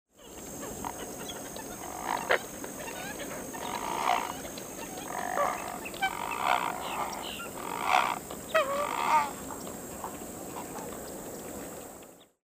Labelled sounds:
Great Blue Heron (Ardea herodias)
- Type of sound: call
- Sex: female
- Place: Viera Wetlands, Florida, United States
- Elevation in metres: 10
- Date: 2016-12-12 08:44
- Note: a few were on some palm trees over marsh, one called as another one landed nearby